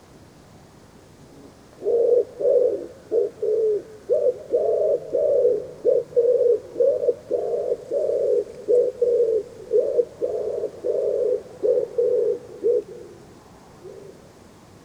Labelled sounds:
Common Wood Pigeon (Columba palumbus)
- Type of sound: song
- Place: Arrondissement de la Rochelle (near Saint-Xandre), Charente-Maritime, Nouvelle-Aquitaine, France
- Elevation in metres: 20
- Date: 2023-07-25 21:47